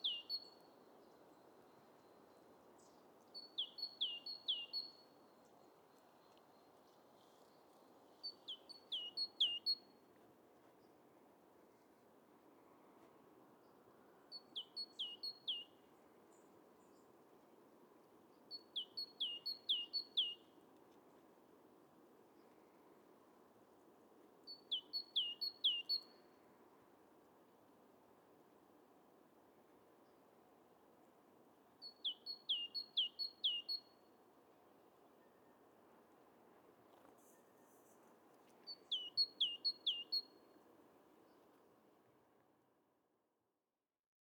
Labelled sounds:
Great Tit (Parus major)
- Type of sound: song